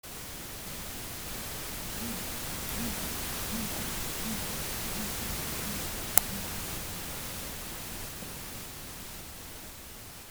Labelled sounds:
Great Grey Owl (Strix nebulosa)
- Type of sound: song
- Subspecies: lapponica
- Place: Kilemarskiy rayon, Respublika Mariy El, Russian Federation
- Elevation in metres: 120
- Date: 2016-04-01 22:30